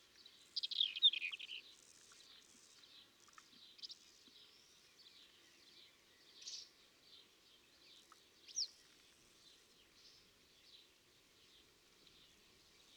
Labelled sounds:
Western Black-eared Wheatear (Oenanthe hispanica)
- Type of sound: song
- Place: Zaragoza (near Juslibol), Zaragoza, Aragon, Spain
- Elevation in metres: 220
- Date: 2022-05-23 15:00